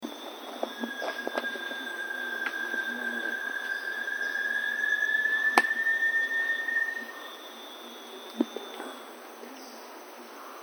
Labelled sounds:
Black-headed Antthrush (Formicarius nigricapillus)
- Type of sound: song
- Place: Reserva Mangaloma, Pichincha, Ecuador
- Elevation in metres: 850
- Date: 2014-07-06 09:00